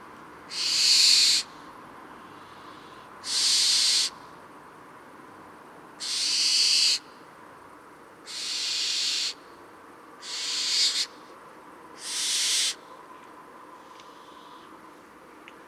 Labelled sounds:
Western Barn Owl (Tyto alba)
- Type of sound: begging call